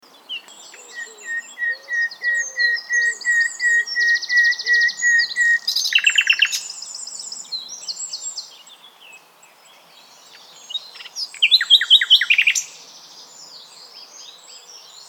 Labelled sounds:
Common Nightingale (Luscinia megarhynchos)
- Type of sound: song
- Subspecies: megarhynchos
- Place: RSPB Pulborough Brooks (near Wiggonholt), West Sussex, England, United Kingdom
- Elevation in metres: 10
- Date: 2016-06-14 08:52
- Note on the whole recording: Same individual as on XC324063, XC324066, XC324069. Singing fairly high in a pine tree on a branch close to the trunk, surrounded by lower bushes